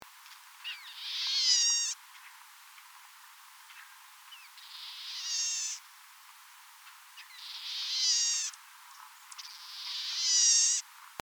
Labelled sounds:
California Gnatcatcher (Polioptila californica)
- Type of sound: call
- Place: Otay Lakes, San Diego Co., California, United States
- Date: 2009-01-08 11:45